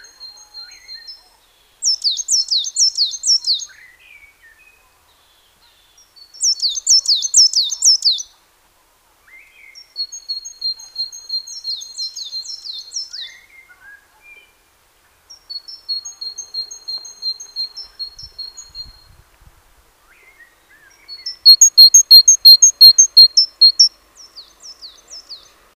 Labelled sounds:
Coal Tit (Periparus ater)
- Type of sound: song